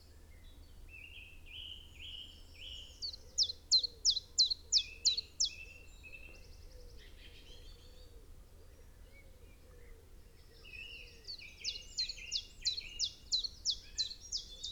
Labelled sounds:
Common Chiffchaff (Phylloscopus collybita)
- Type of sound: song